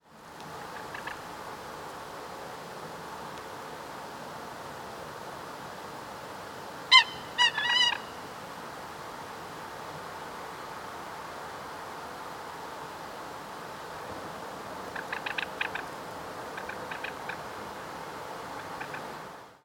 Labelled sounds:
Common Moorhen (Gallinula chloropus)
- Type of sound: call, flight call, nocturnal flight call
- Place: Arrondissement Halle-Vilvoorde (near Linkebeek), Vlaams-Brabant, Vlaams Gewest, Belgium
- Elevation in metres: 40
- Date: 2023-04-18 03:00